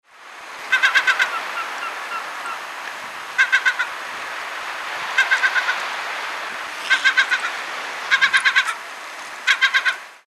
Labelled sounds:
Kelp Gull (Larus dominicanus)
- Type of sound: song
- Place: Isla Elefante, Antarctic Peninsula, Antarctica
- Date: 2000-12-04